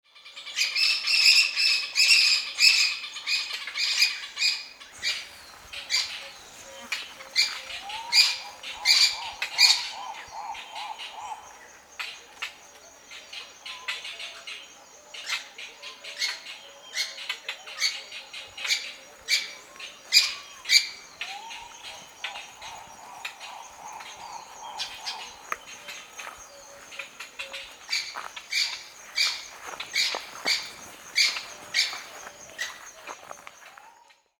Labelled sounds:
Crested Francolin (Ortygornis sephaena)
- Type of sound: alarm call
- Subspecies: grantii
- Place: Kachemkot River, West Pokot County, Kenya
- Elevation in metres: 1400
- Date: 2018-11-09 08:10